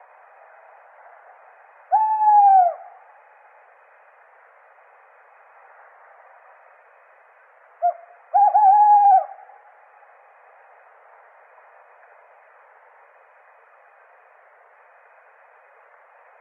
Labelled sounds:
Tawny Owl (Strix aluco)
- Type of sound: call
- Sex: female, male
- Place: Navailles-Angos, Pyrénées-Atlantiques, Aquitaine, France
- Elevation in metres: 280
- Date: 2013-09-25 21:30
- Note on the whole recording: some birds, males and females